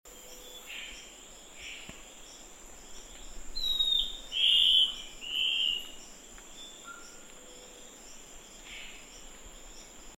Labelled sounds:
Black-spotted Bare-eye (Phlegopsis nigromaculata)
- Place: Amazonia Lodge, Alto Madre de Dios, Peru
- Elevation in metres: 550
- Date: 2011-11-06 11:45